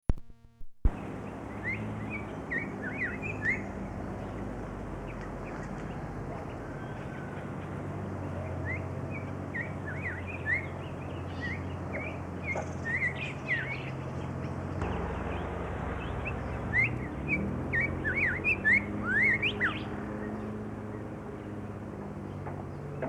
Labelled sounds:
Crimson-collared Grosbeak (Rhodothraupis celaeno)
- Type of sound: territorial in response to playback
- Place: Nuevo Leon, S of Monterrey, c. km 4 betw. Santiago & Cola de Caballo, Mexico
- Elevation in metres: 518
- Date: 1996-06-27 11:15
- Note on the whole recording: Along road and dry streambed; cutover, low, dry woodland with few emergent trees